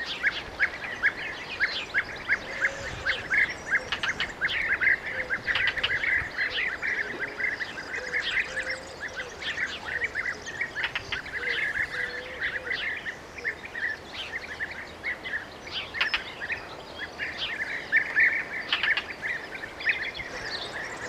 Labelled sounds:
European Roller (Coracias garrulus)